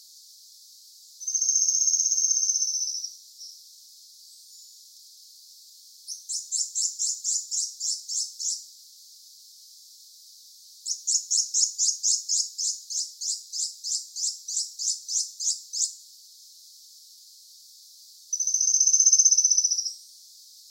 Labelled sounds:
Foothill Stipplethroat (Epinecrophylla spodionota)
- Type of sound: song
- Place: Parque Nacional Podocarpus - Sector Río Bombuscaro (Zamora Chinchipe), Ecuador
- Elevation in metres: 1000
- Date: 2015-07-21 10:30